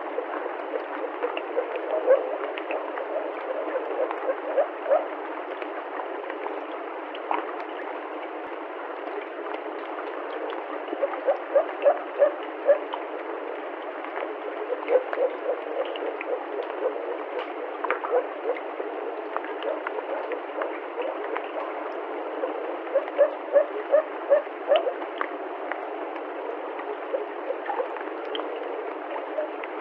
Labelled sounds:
Moor Frog (Rana arvalis)
- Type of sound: advertisement call